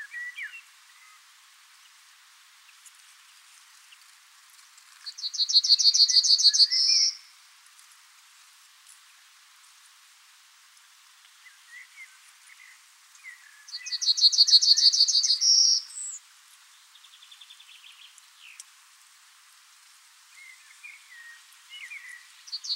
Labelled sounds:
Yellowhammer (Emberiza citrinella)
- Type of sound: song